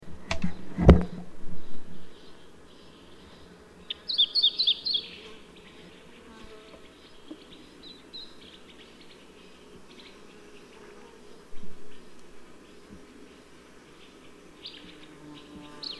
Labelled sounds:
Sulphur-bellied Warbler (Phylloscopus griseolus)
- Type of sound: song
- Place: Yakawlang, Bamiyan, Afghanistan
- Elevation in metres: 2900
- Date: 2008-06-10 09:00
- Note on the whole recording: Recording made during a survey for the Wildlife Conservation Society WCS in the prospective (and now definite) first national park of Afghanistan around Band-e Amir lakes